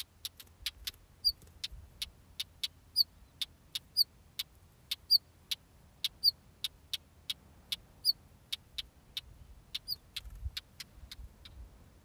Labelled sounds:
Northern Wheatear (Oenanthe oenanthe)
- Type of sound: alarm call, call
- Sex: male
- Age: adult
- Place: Papil, Shetland Islands, Scotland, United Kingdom
- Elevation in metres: 10
- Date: 2023-06-16 12:30
- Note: Calls from male with young nearby